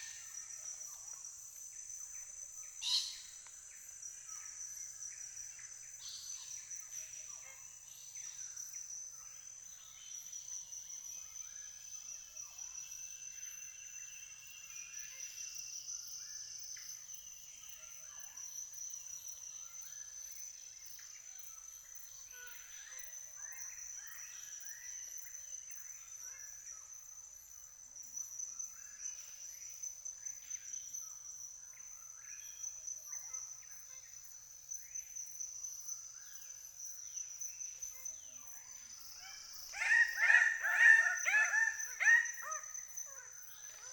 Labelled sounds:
Red Bird-of-paradise (Paradisaea rubra)
- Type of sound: song